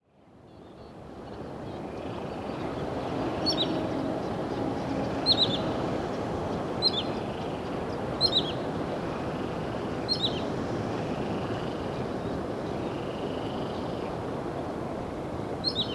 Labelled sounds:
Wood Sandpiper (Tringa glareola)
- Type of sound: call
- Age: adult
- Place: Sentina Natural Regional Reserve, San Benedetto del Tronto, AP, Italy
- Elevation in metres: 0
- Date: 2023-04-28 20:00
- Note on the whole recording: Feeding in shallow water, other six individuals in the surroundings